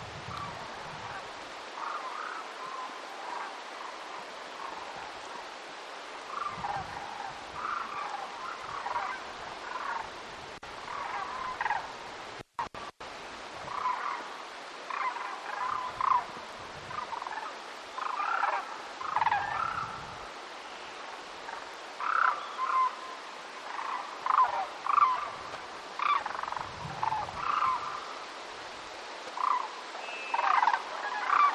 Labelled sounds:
Sandhill Crane (Antigone canadensis)
- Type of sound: call